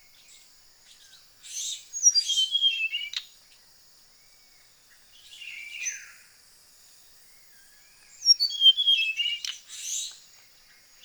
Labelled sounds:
Banggai Jungle Flycatcher (Cyornis pelingensis)
- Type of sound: song